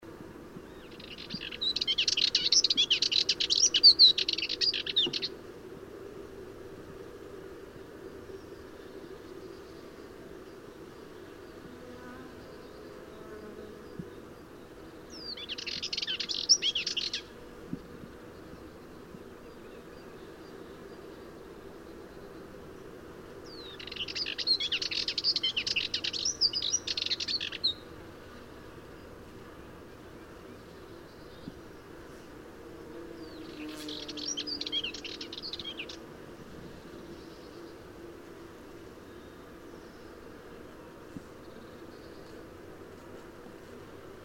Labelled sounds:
Sardinian Warbler (Curruca melanocephala)
- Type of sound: song
- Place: Bellaguarda, Les Garrigues, Catalunya, Spain
- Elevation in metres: 650
- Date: 2019-03-24 09:00